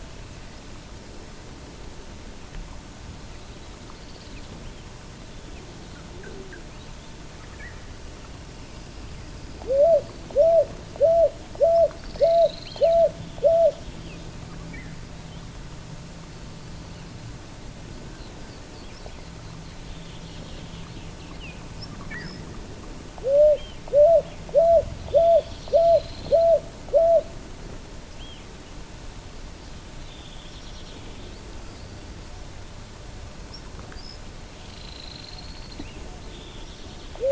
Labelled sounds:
Picui Ground Dove (Columbina picui)
- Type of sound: song